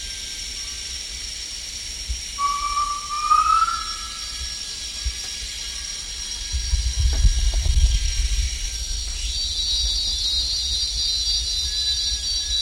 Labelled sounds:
Bornean Peacock-Pheasant (Polyplectron schleiermacheri)
- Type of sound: song